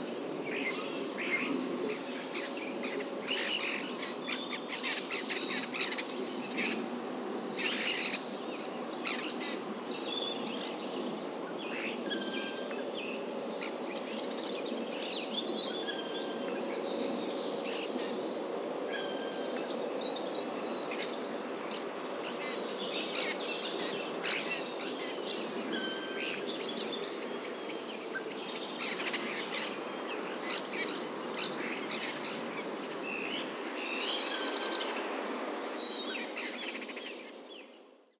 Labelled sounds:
Common Starling (Sturnus vulgaris)